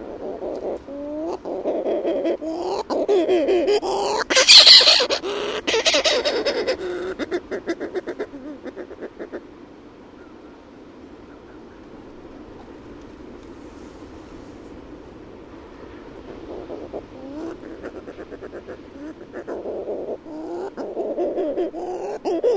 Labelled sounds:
Short-tailed Shearwater (Ardenna tenuirostris)
- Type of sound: call